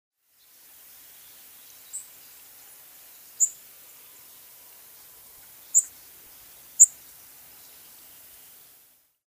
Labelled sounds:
American Yellow Warbler (Setophaga aestiva)
- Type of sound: flight call
- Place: IID (Imperial Irrigation District) Marsh, Niland, Imperial County, California, United States
- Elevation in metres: -50
- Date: 2020-05-15 09:17